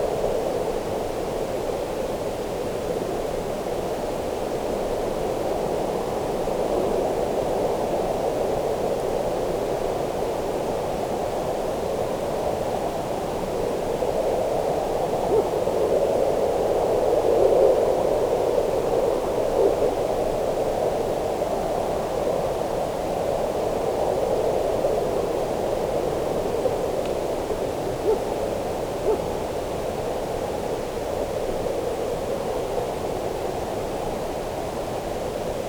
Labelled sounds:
Ural Owl (Strix uralensis)